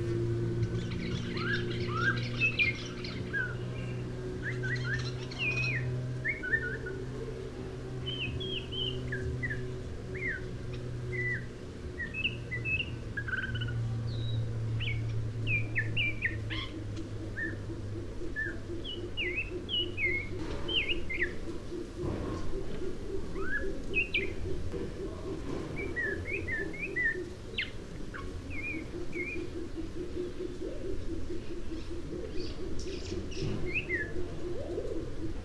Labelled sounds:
Spotted Palm Thrush (Cichladusa guttata)